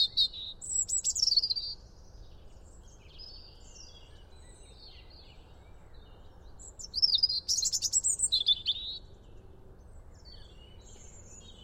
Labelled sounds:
European Robin (Erithacus rubecula)
- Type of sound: song